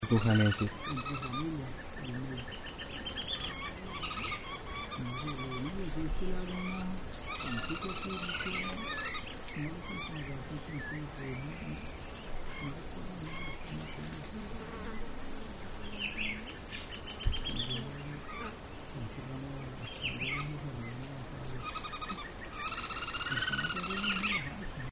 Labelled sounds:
Apical Flycatcher (Myiarchus apicalis)
- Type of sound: song
- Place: desierto de la Tatacoa_Huila, Colombia
- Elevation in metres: 700
- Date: 2011-05-25 08:00